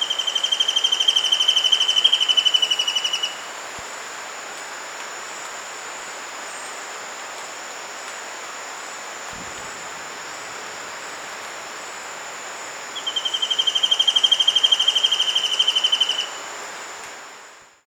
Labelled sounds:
Spot-winged Antbird (Myrmelastes leucostigma)
- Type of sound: song